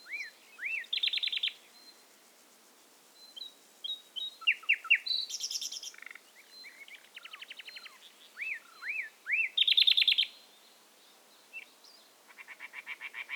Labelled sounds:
Common Nightingale (Luscinia megarhynchos)
- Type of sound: song